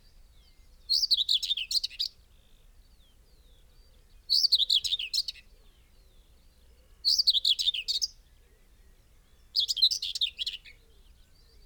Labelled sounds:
Common Whitethroat (Curruca communis)
- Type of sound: song